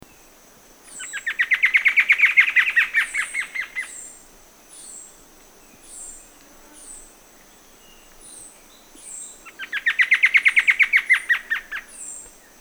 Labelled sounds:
Large-billed Antwren (Herpsilochmus longirostris)
- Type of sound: canto
- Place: Jalapão Eco Lodge, Sao Felix do Tocantins-TO, Tocantins, Brazil
- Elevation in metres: 270
- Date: 2016-03-04 08:40
- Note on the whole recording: remarks:Macho e fêmea; habitat:Vereda (Cerrado); recorder:Sony PCM-M10; microphone:Sennheiser ME-066; volume setting:6.; weather:Ensolarado